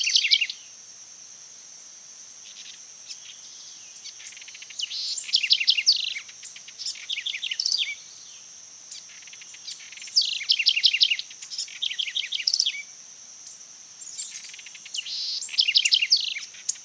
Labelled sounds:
House Wren (Troglodytes aedon)
- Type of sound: song